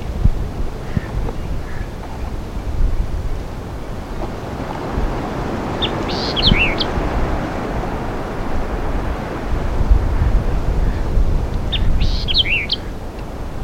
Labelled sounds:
White-eyed Vireo (Vireo griseus)
- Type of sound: song